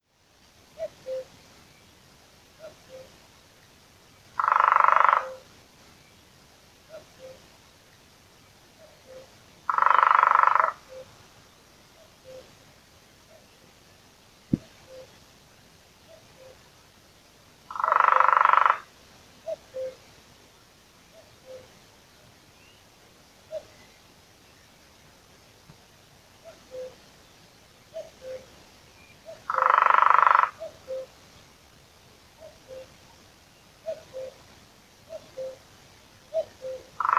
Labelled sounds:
Lesser Spotted Woodpecker (Dryobates minor)
- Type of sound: drumming
- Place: Belotrup, Strelcha, Pazardzhik Province, Bulgaria
- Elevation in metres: 650
- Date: 2016-04-11 17:48